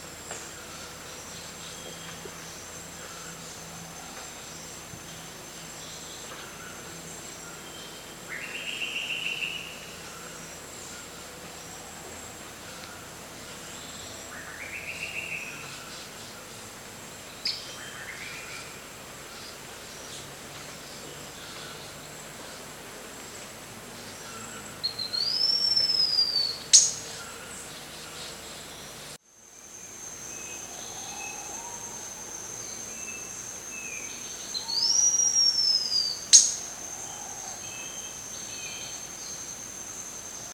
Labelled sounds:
Red-capped Manakin (Ceratopipra mentalis)